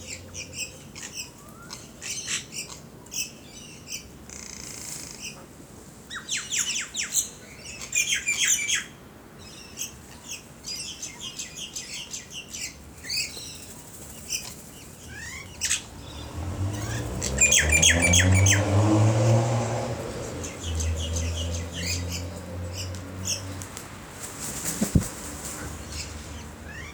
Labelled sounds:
Common Myna (Acridotheres tristis)
- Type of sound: song